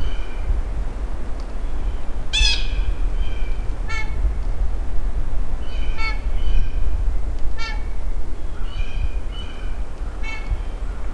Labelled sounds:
Trumpeter Swan (Cygnus buccinator)
- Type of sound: call